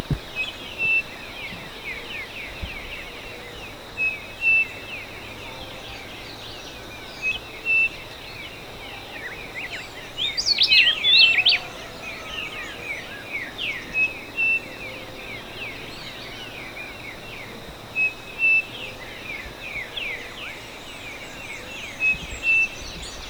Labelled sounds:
Striped Cuckoo (Tapera naevia)
- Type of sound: song
- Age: adult
- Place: Cajamarca: Jaen-San Ignacio road, Peru
- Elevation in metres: 1300
- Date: 2022-11-18 06:30